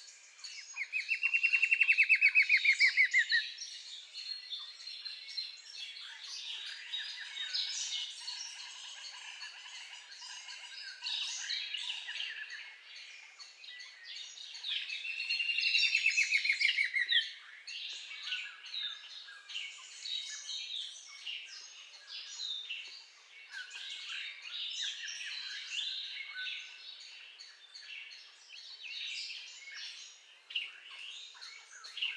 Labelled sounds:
Ivory-billed Woodcreeper (Xiphorhynchus flavigaster)
- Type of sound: song